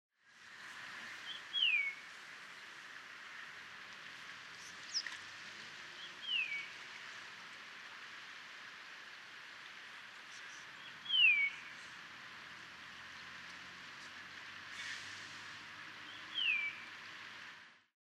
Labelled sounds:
Plain Laughingthrush (Pterorhinus davidi)
- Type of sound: song
- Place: Yushu, Qinghai, China
- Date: 2019-07-12 11:00